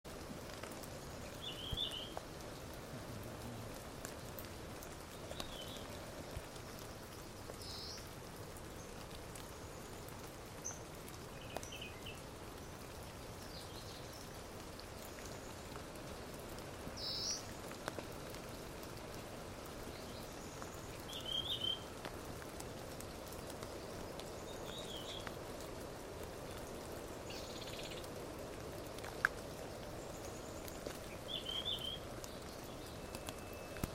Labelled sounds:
Firethroat (Calliope pectardens)
- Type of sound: song
- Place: Wuyipeng Research Station, Wolong, Sichuan, China
- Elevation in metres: 2800
- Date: 2016-05-22 10:30
- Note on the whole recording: In heavy rain, also some problems with the record settings